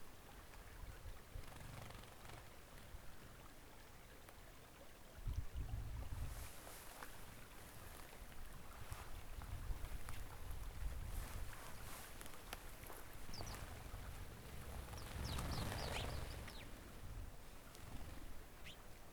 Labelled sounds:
House Sparrow (Passer domesticus)
- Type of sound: call